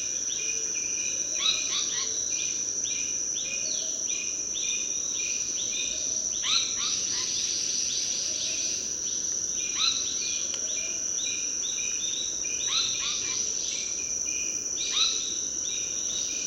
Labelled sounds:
Japanese Paradise Flycatcher (Terpsiphone atrocaudata)